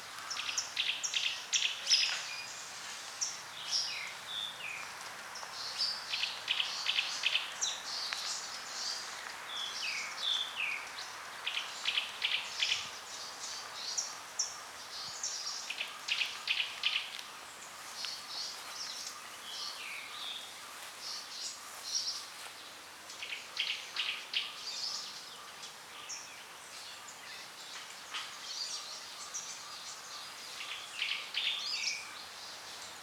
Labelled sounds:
Grey-backed Camaroptera (Camaroptera brevicaudata)
- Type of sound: song
- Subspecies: aschani
- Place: Near Kabete Springs, Lower Kabete, Nairobi County, Kenya
- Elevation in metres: 1800
- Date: 2023-04-11 11:46
- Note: Bird calling from hedge in wooded garden near remnant forest. Recording amplified and high pass filter applied using Audacity